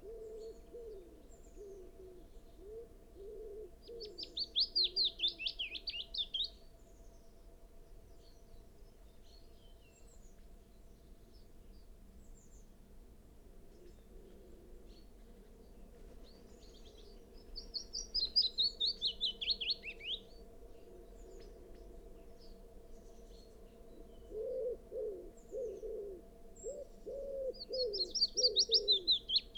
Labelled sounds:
Willow Warbler (Phylloscopus trochilus)
- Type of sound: song